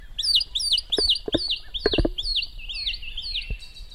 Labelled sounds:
Dark-capped Bulbul (Pycnonotus tricolor)
- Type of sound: alarm call
- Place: Wild Fig Farm, Wild Fig Country Estate, South Africa
- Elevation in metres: 900
- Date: 2018-12-24 10:30